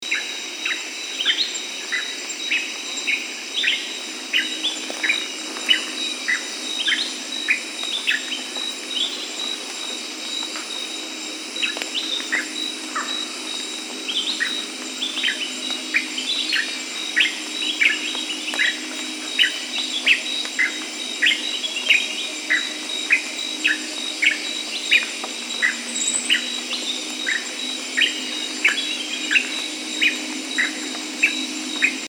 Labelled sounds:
Cream-vented Bulbul (Pycnonotus simplex)
- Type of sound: call
- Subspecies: simplex
- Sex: male
- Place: Johor, Panti Forest Reserve, Bunker Trail, c.1km, Malaysia
- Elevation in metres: 30
- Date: 2012-12-03 06:55
- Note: Calling just after dawn in quite dense vegetation at forest edge - the bird was not seen calling but Cream-vented Bulbul came in immediately to playback